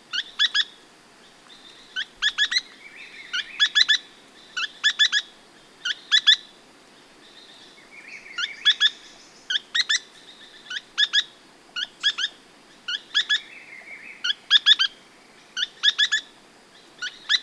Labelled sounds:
Spix's Spinetail (Synallaxis spixi)
- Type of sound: canto